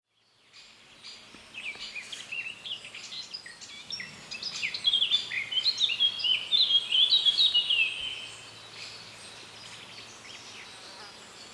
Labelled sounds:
Eurasian Blackcap (Sylvia atricapilla)
- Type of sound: song
- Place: Naturpark Stromberg-Heuchelberg, Baden-Württemberg, Germany
- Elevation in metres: 300
- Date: 2015-06-06
- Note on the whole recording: Hidden in brush. Mixed forest, noon